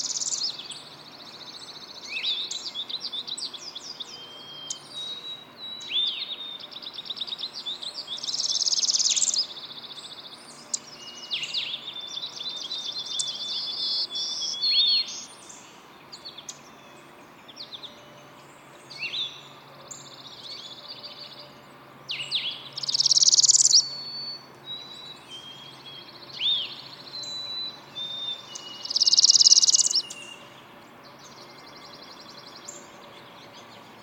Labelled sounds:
Northern Parula (Setophaga americana)
- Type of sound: song